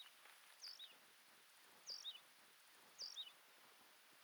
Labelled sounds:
Tawny Pipit (Anthus campestris)
- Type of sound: song
- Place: Urgell (near Tàrrega), Lérida, Cataluña, Spain
- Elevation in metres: 340
- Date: 2019-05-22 20:00